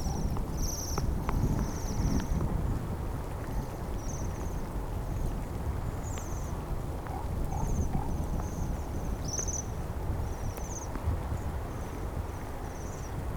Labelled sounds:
Bohemian Waxwing (Bombycilla garrulus)
- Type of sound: call